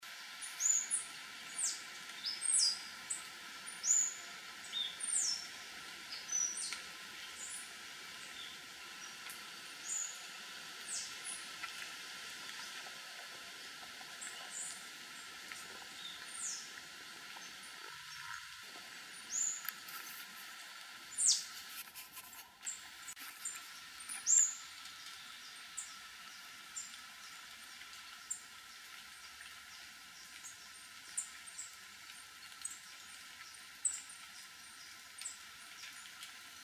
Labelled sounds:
Grey-browed Brushfinch (Arremon assimilis)
- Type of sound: song
- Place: Bogotá, Cerros orientales, Pico Águila, Senderos NE a SE de Monserrate, Colombia
- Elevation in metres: 2750
- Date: 2020-06-21 07:27